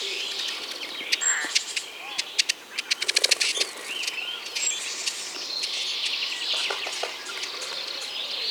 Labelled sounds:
Eurasian Siskin (Spinus spinus)
- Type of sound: call, flight call
- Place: Sobibór, włodawski, lubelskie, Poland
- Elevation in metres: 170
- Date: 2019-03-17 09:00